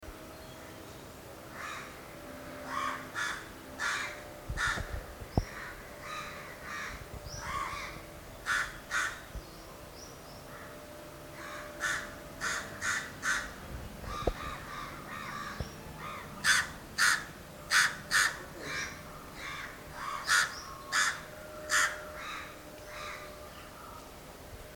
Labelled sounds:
House Crow (Corvus splendens)
- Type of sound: call
- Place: Baga, Goa, India
- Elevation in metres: 3
- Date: 2010-01-06